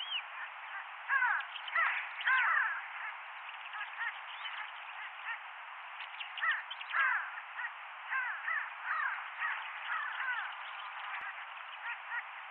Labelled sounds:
Pin-tailed Sandgrouse (Pterocles alchata)
- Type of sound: flight call